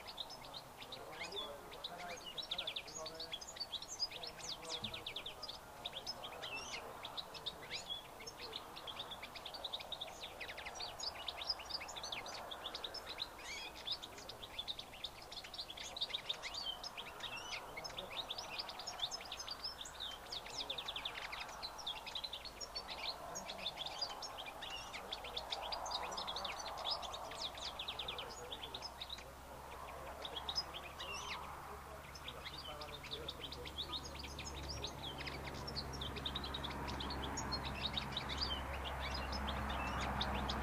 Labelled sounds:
European Goldfinch (Carduelis carduelis)